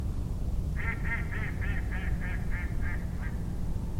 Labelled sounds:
Mallard (Anas platyrhynchos)
- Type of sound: nocturnal flight call
- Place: Fléron, Liège, Wallonie, Belgium
- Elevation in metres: 200
- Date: 2022-10-31 03:45